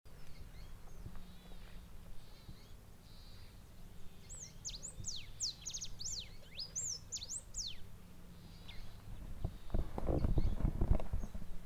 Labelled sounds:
Ringed Warbling Finch (Microspingus torquatus)
- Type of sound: song
- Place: Argentina Reserva Pedro Luro, Toay, La Pampa, Argentina
- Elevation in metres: 70
- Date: 2011-11-13